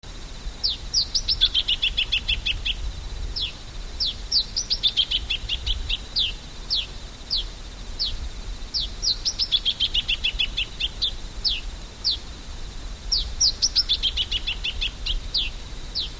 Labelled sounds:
Southern Yellowthroat (Geothlypis velata)
- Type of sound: call, song
- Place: Aguará Ñu, Canindeyú, Paraguay
- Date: 1997-11-08
- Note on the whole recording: After playback of song